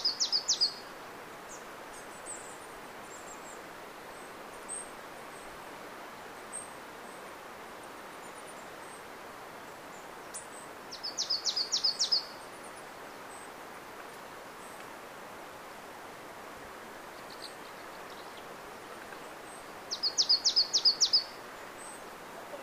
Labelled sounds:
Coal Tit (Periparus ater)
- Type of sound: song